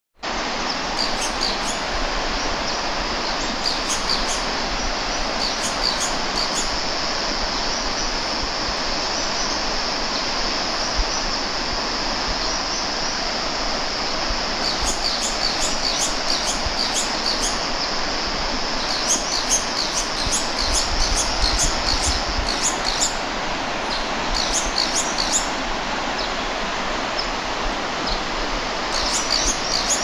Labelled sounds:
Crested Ant Tanager (Habia cristata)
- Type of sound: song
- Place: DMI Cuchilla del san juan, Apia risaralda, Colombia
- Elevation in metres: 1900
- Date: 2013-07-18 07:00